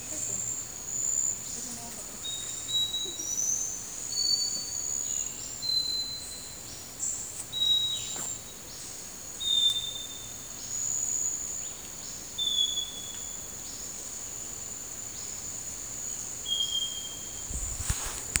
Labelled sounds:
Southern Nightingale-Wren (Microcerculus marginatus)
- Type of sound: song
- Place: La Esmeralda, Chinchiná, Caldas, Colombia
- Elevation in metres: 1000
- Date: 2023-03-13 15:30
- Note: La grabación fue amplificada a -3dB